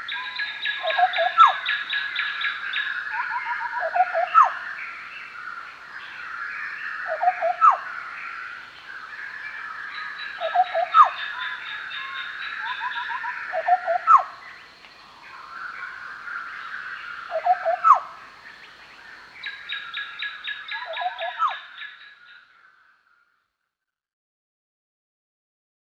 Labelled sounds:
Large Scimitar Babbler (Erythrogenys hypoleucos)
- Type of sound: song